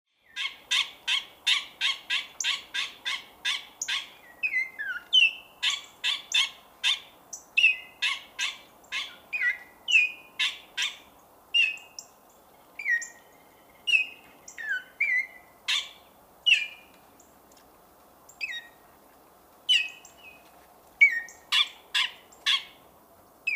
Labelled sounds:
Altamira Oriole (Icterus gularis)
- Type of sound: call
- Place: Bentsen-Rio Grande SP, Texas, United States
- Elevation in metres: 40
- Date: 2016-12-20 08:44
- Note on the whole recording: at oranges at bird feeders, pair, the second Altamira Oriole called a little in background, a raptor flew in at 2:48 which upset the birds